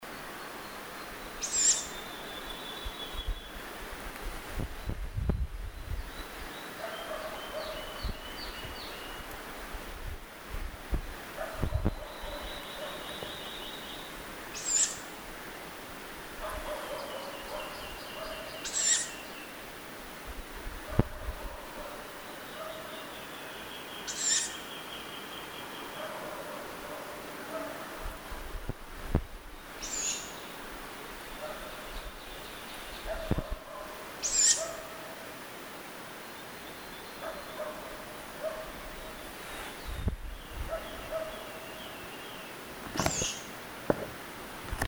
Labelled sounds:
Tawny Owl (Strix aluco)
- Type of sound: begging call
- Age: juvenile
- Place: Gmina Kórnik (near Czmoniec), Poznański, Wielkopolskie, Poland
- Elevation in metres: 70
- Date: 2022-06-04 00:30